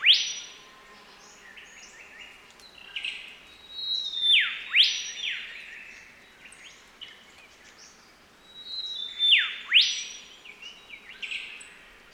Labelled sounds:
Olive Whistler (Pachycephala olivacea)
- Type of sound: song